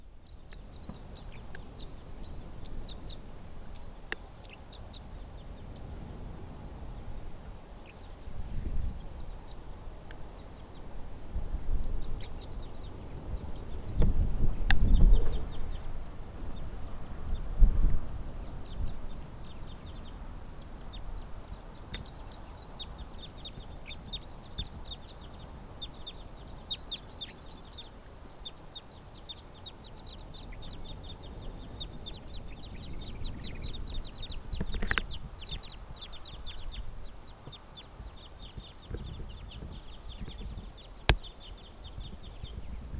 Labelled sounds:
Red Crossbill (Loxia curvirostra)
- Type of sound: call
- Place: C. M. Russel NWR auto tour, Phillips County, Montana, United States
- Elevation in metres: 900
- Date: 2016-04-09 08:11